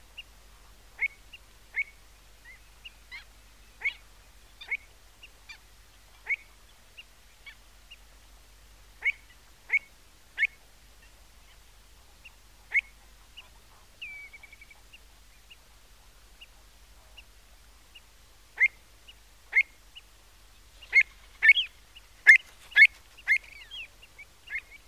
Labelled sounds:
Pied Avocet (Recurvirostra avosetta)
- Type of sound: call